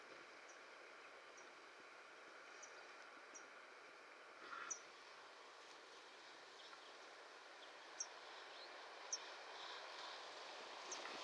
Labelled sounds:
Yellowhammer (Emberiza citrinella)
- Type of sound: aberrant, call, flight call
- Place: Sääre, Saaremaa Parish, Saare maakond, Estonia
- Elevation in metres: 0
- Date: 2020-07-10 06:00